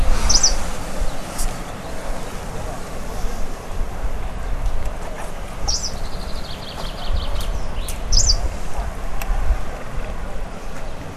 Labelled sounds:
Greenish Warbler (Phylloscopus trochiloides)
- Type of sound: call
- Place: Helgoland, Germany
- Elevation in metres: 5
- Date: 2011-06-03 09:53